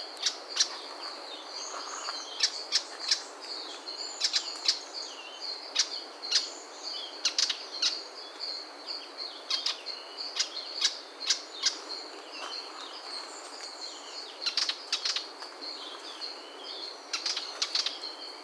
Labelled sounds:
Malagasy Brush Warbler (Nesillas typica)
- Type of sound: song?
- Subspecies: typica
- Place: Vohiparara trail, Ranomafana NP, Fianarantsoa Prov., Madagascar
- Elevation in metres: 1200
- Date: 2008-11-20 11:30
- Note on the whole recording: Musical vocalizations (song?), natural